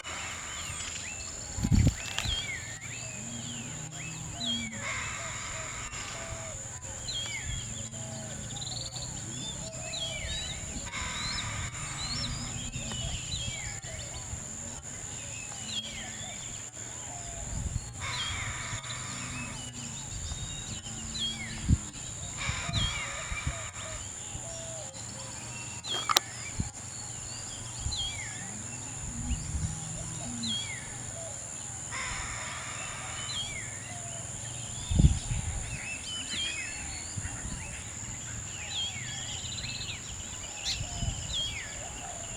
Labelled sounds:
Harris's Hawk (Parabuteo unicinctus)
- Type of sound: song
- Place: El Transito, San Miguel, El Salvador
- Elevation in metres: 30
- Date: 2017-07-16 09:30